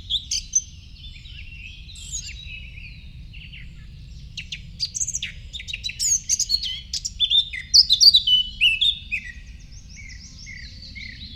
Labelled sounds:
Eurasian Blackcap (Sylvia atricapilla)
- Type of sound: song